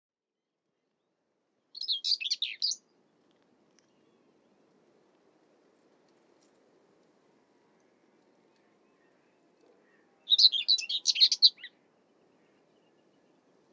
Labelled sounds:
Common Whitethroat (Curruca communis)
- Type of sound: song
- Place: Arrondissement des Sables-d'Olonne (near Notre-Dame-de-Monts), Vendée, Pays de la Loire, Entrée de la Petite Ramonière, France
- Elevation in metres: 0
- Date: 2023-04-24 08:56